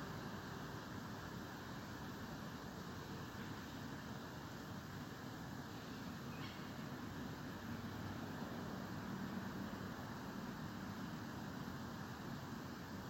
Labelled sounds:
Tawny Owl (Strix aluco)
- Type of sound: call